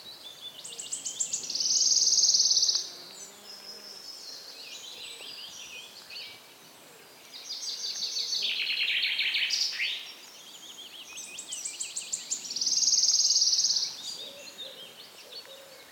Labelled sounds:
Wood Warbler (Phylloscopus sibilatrix)
- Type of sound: song
- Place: Kalmthout, Antwerpen, Vlaanderen, Belgium
- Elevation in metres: 20
- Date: 2021-04-29 00:00